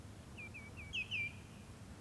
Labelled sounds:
Common Greenshank (Tringa nebularia)
- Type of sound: flight call
- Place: Gmina Krzywiń (near Jerka), Kościan County, Greater Poland Voivodeship, Poland
- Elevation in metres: 70
- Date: 2021-08-10 10:34
- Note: Flooded meadows in small river valley. 5 birds. Recorder Zoom H5+Sennheiser MKE600. No edit